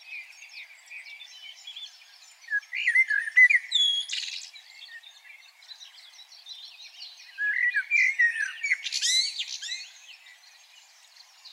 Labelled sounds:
Common Blackbird (Turdus merula)
- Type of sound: song